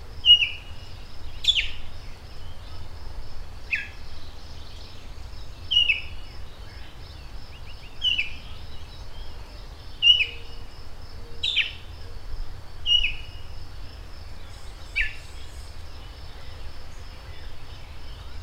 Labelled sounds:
Baltimore Oriole (Icterus galbula)
- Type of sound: call